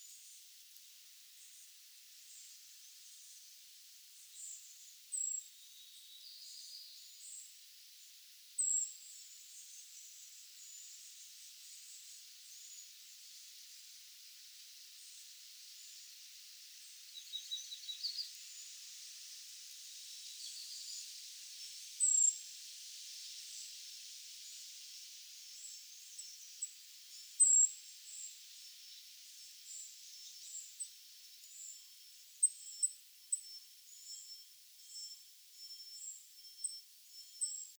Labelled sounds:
Brown Creeper (Certhia americana)
- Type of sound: call